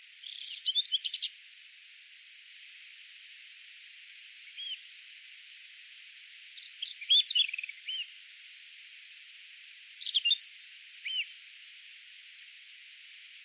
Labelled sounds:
Whinchat (Saxicola rubetra)
- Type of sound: song
- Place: Skognesset, Tromsø, Troms, Norway
- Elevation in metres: 30
- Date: 2016-05-30 23:30
- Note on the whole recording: White noise from small river